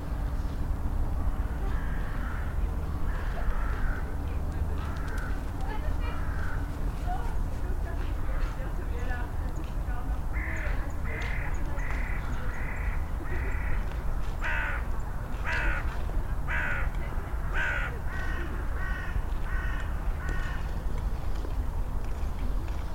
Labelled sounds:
Carrion Crow (Corvus corone)
- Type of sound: call